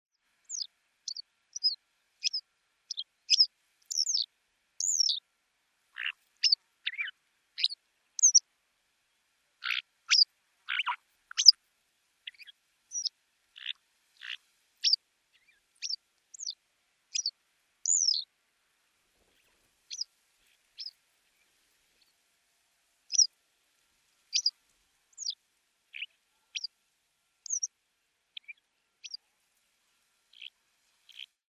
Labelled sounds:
Western Yellow Wagtail (Motacilla flava)
- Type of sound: subsong
- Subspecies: flava
- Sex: male
- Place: Powiat łowicki, województwo łódzkie, Poland
- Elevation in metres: 80
- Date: 2020-05-12 11:00